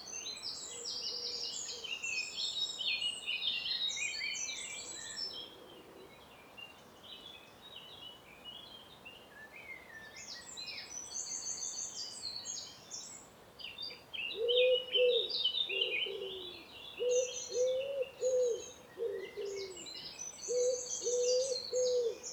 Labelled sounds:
Common Wood Pigeon (Columba palumbus)
- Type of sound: song